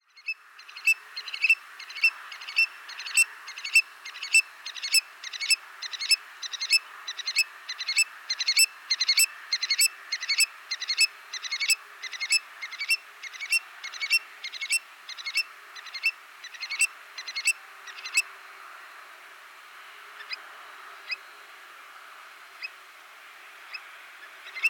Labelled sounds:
Eurasian Stone-curlew (Burhinus oedicnemus)
- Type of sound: call
- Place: Arrondissement de Jonzac (near Bois), Charente-Maritime, Nouvelle-Aquitaine, France
- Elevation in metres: 40
- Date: 2021-07-27 23:00